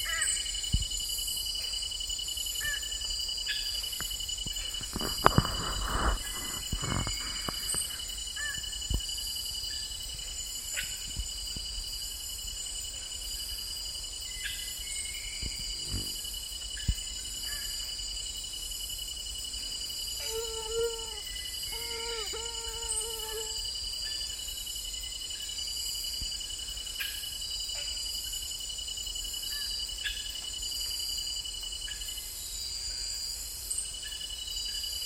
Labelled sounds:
Nankeen Night Heron (Nycticorax caledonicus)
- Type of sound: call